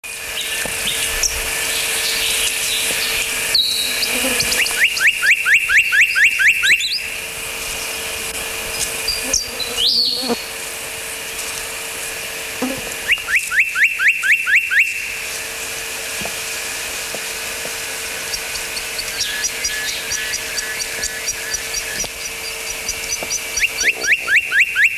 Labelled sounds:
White-throated Treecreeper (Cormobates leucophaea)
- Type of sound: song
- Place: Wollemi National Park (near Nullo Mountain), New South Wales, Australia
- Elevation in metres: 650
- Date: 1988-10-22 08:30